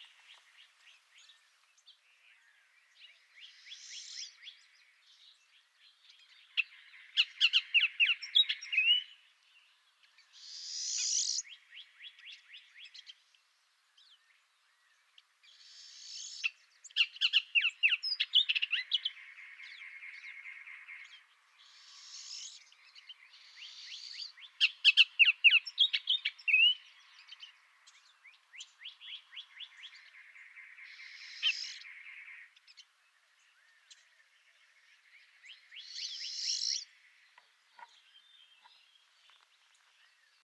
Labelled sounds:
Bullock's Oriole (Icterus bullockii)